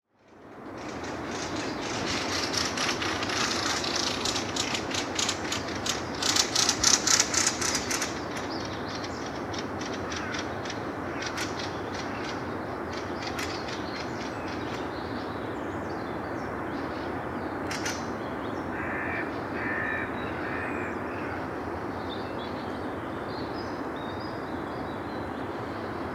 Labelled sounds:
Fieldfare (Turdus pilaris)
- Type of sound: call
- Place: Berg Municipality, Jamtland County, Sweden
- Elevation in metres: 750
- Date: 2022-06-01 04:30